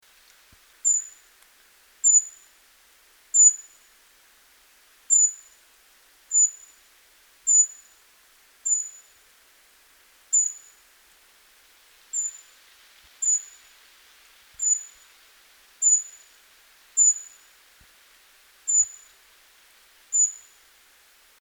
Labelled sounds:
Eurasian Treecreeper (Certhia familiaris)
- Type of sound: call
- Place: Kurjenrahka NP, Åbo, Southwest Finland, Finland
- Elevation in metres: 80
- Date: 2017-08-24
- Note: Uncertain - seen Eurasian Treecreeper in direction of audio source but unsure if the bird produced the call. It misses the typical triller but is similar to begging calls (eg. XC198006), but slightly shorter